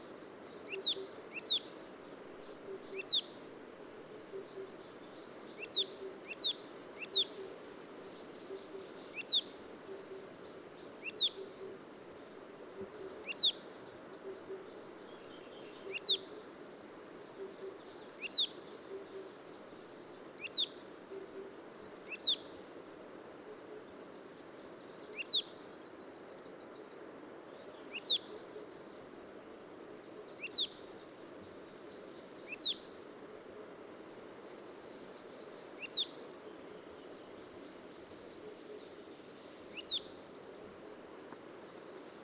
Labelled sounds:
Yellow-bellied Tit (Pardaliparus venustulus)
- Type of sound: song